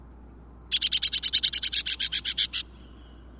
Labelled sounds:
Ladder-backed Woodpecker (Dryobates scalaris)
- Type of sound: call
- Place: Cibola, Arizona, United States
- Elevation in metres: 75
- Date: 2008-01-09 07:00